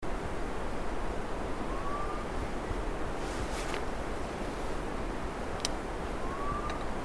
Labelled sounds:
Sichuan Partridge (Arborophila rufipectus)
- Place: Yaan, Sichuan, China
- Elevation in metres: 1400
- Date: 2024-01-13 09:00